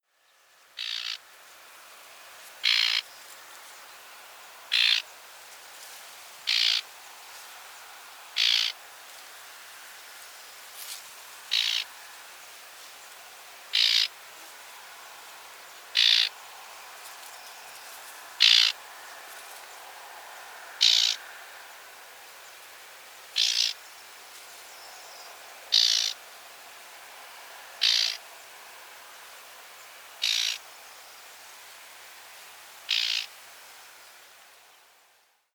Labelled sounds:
Eurasian Reed Warbler (Acrocephalus scirpaceus)
- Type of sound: call
- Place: Sentina Natural Regional Reserve, San Benedetto del Tronto, AP, Italy
- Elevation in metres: 0
- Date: 2017-06-06 14:30
- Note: Calling from a dense reed bed